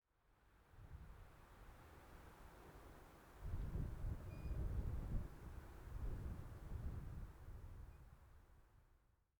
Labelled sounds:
European Golden Plover (Pluvialis apricaria)
- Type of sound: nocturnal flight call
- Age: adult
- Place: Rùm, Highland Council, Scotland, United Kingdom
- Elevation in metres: 10
- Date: 2022-01-18 02:27